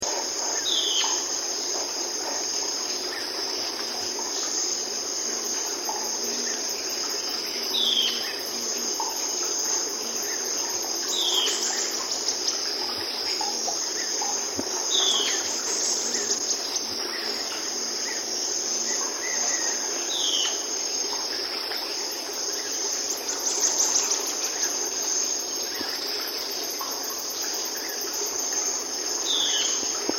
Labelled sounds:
Euler's Flycatcher (Lathrotriccus euleri)
- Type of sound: call
- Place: Cañon Verde, Chuquisaca, Bolivia
- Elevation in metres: 1150
- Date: 1992-03-14
- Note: Certainty: 99%. Not seen. Just before dusk